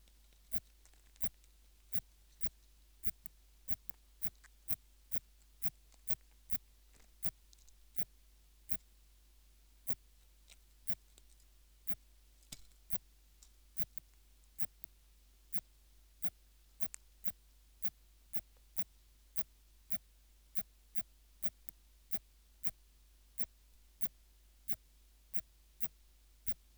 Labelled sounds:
Sickle-bearing Bush-cricket (Phaneroptera falcata)